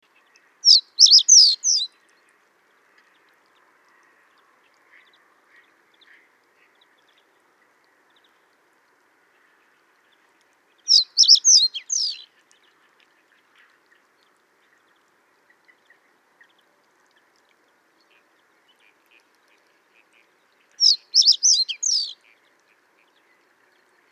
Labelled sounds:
Common Reed Bunting (Emberiza schoeniclus)
- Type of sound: song
- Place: Het Zwin, Kleyne Vlakte, Knokke-Heist, West-Vlaanderen, Belgium
- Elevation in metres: 0
- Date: 2020-03-04